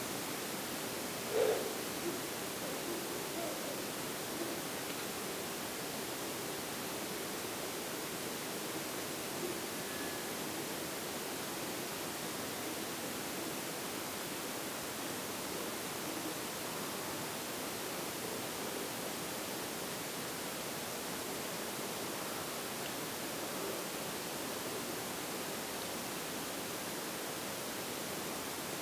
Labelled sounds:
Ural Owl (Strix uralensis)
- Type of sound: duet